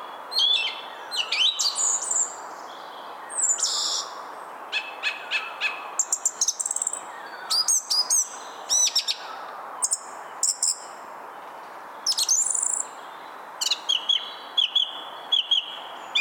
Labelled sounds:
Song Thrush (Turdus philomelos)
- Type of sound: song